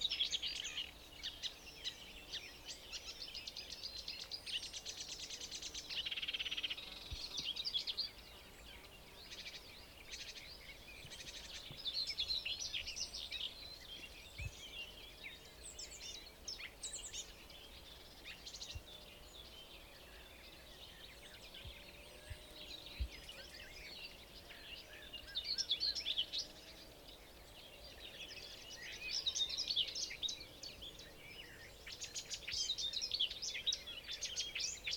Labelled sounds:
Marsh Warbler (Acrocephalus palustris)
- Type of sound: song